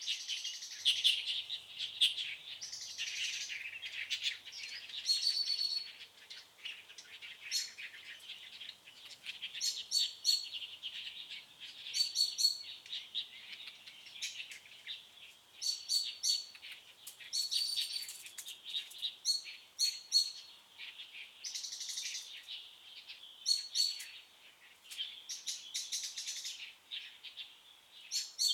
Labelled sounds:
Chinese Blackbird (Turdus mandarinus)
- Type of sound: call